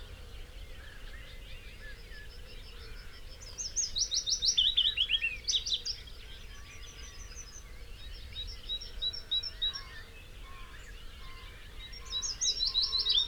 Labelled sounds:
Willow Warbler (Phylloscopus trochilus)
- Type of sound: song